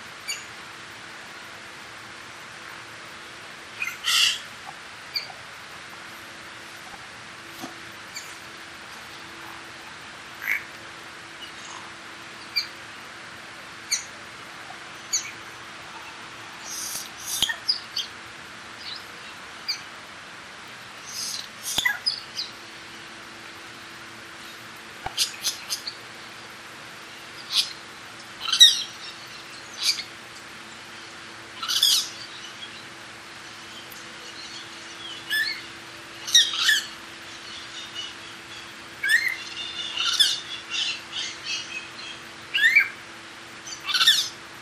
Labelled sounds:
Yellow-rumped Cacique (Cacicus cela)
- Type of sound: song